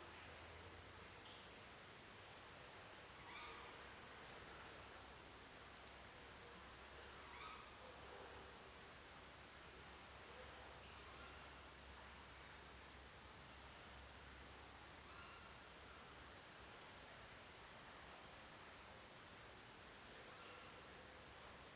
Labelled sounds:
Tawny Owl (Strix aluco)